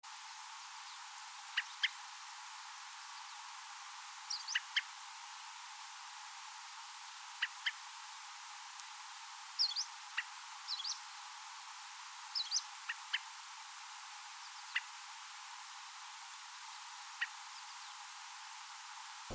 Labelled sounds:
Black-throated Thrush (Turdus atrogularis)
- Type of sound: call
- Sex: male
- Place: Zhabagly, Tulkibas, South Kazakhstan, Kazakhstan
- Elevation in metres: 1900
- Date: 2014-05-14 04:30